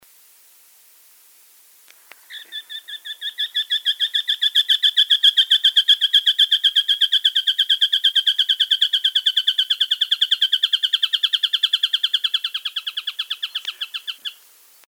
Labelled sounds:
Diademed Tapaculo (Scytalopus schulenbergi)
- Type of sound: song
- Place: Nor Yungas, La Paz Department, Bolivia
- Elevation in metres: 3200
- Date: 2001-09-17 13:00
- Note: Song in response to playback from a bird (same as in XC145030) singing from low shrubs (<1m) in temperate cloud forest. Topotypical